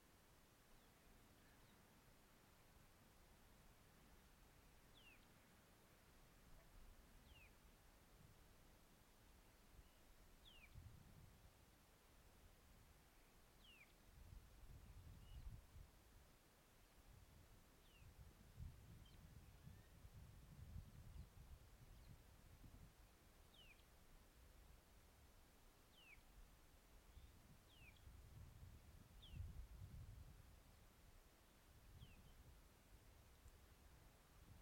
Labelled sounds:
Arabian Lark (Eremalauda eremodites)